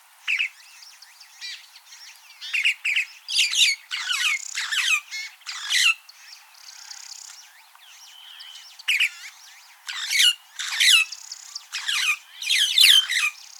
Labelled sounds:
White-headed Buffalo Weaver (Dinemellia dinemelli)
- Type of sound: call
- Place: Babati, Manyara Region, Tanzania
- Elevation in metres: 1100
- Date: 2018-06-14 11:30